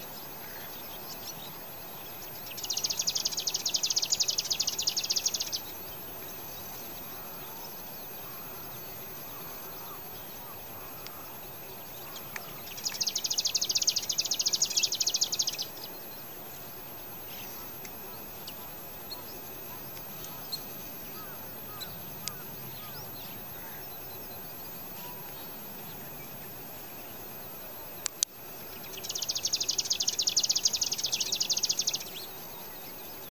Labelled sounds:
Marsh Grassbird (Helopsaltes pryeri)
- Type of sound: song